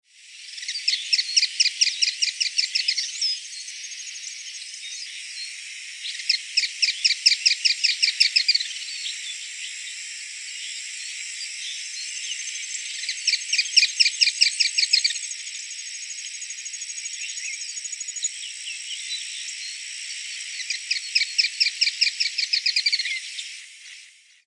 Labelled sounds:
Sulphur-bearded Spinetail (Cranioleuca sulphurifera)
- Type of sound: song
- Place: La Calera-La Conchera, Entre Rios, Argentina
- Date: 2003-12-07